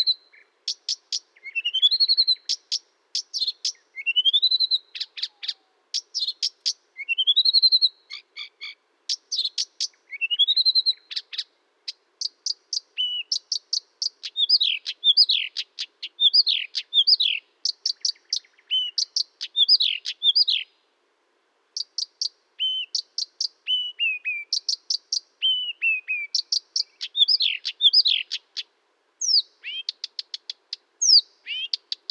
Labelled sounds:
Blyth's Reed Warbler (Acrocephalus dumetorum)
- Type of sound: song